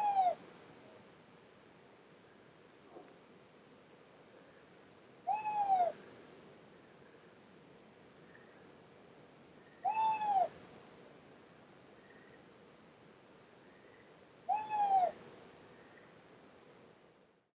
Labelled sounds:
Japanese Scops Owl (Otus semitorques)
- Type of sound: call